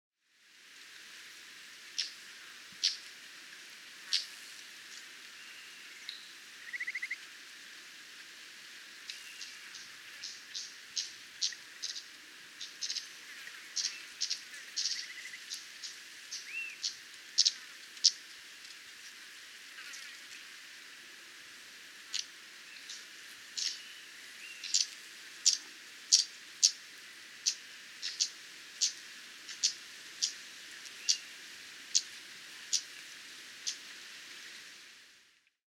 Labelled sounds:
Red-tailed Comet (Sappho sparganurus)
- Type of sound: call
- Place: Calilegua NP, Jujuy, Argentina
- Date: 2013-10-20 12:00